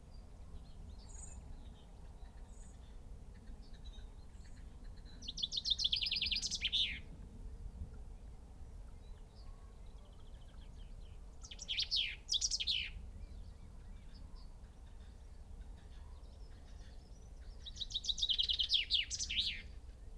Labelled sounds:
Common Chaffinch (Fringilla coelebs)
- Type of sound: song